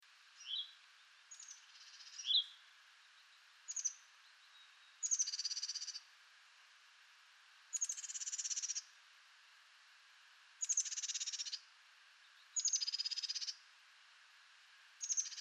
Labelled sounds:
Hutton's Vireo (Vireo huttoni)
- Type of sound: song
- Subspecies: stephensi
- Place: Cave Creek Canyon, Main Fork, Chiricahua Mountains, Cochise County, Arizona, United States
- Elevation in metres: 1500
- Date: 2020-03-05 08:59